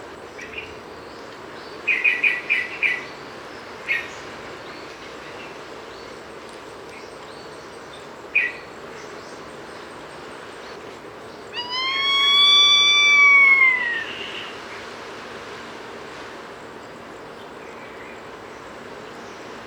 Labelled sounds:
Philippine Megapode (Megapodius cumingii)
- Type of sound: song